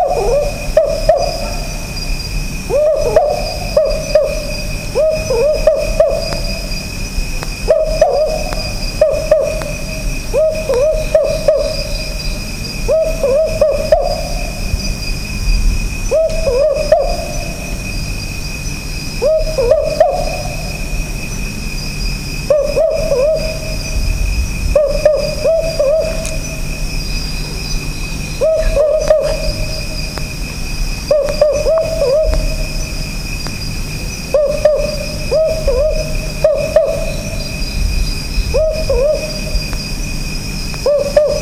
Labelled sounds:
Timor Boobook (Ninox fusca)
- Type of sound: song